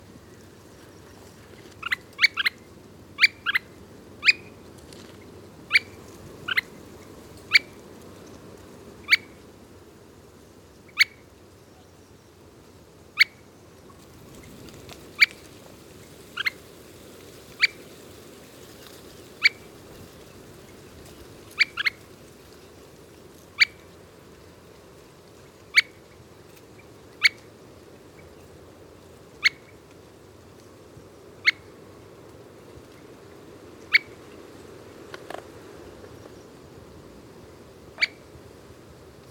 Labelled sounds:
Brown-crested Flycatcher (Myiarchus tyrannulus)
- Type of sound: call, song
- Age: adult
- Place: Damião, Paraíba, Brazil
- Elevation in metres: 600
- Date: 2022-10-25 08:00